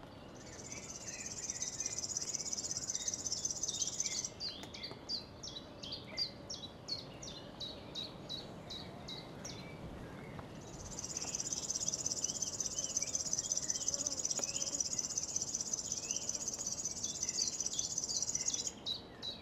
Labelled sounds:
River Warbler (Locustella fluviatilis)
- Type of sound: song
- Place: Ustya, Mykolaivs'kyi district, L'vivs'ka oblast, Ukraine
- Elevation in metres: 260
- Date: 2021-06-06 12:30